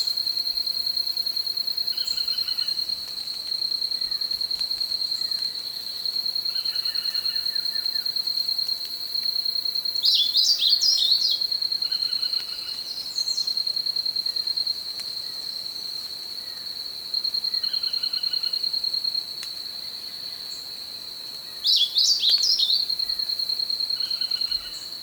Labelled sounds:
Blackish-blue Seedeater (Amaurospiza moesta)
- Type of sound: song